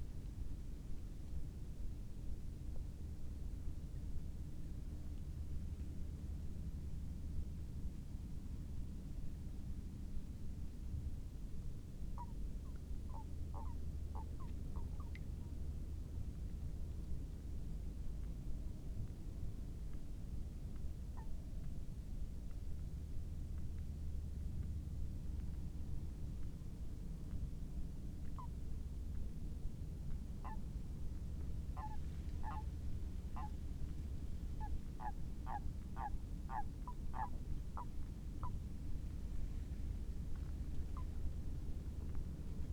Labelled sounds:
Common Toad (Bufo bufo)
- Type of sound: advertisement call